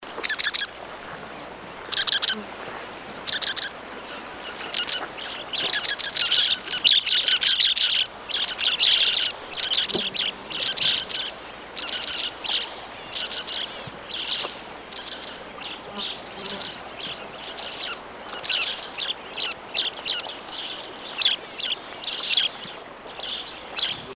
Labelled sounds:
Mountain Parakeet (Psilopsiagon aurifrons)
- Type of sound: song?
- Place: Santa Eulalia Valley, Peru
- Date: 2004-06-16
- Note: perch, more than one bird